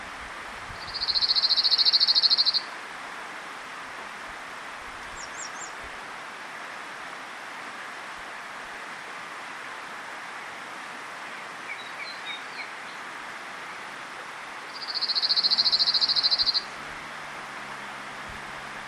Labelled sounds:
Cirl Bunting (Emberiza cirlus)
- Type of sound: song
- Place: Trgoviste (near Donja Trnica), Pčinja District, Vrazji kamen, Serbia
- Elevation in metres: 600
- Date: 2023-06-11 10:00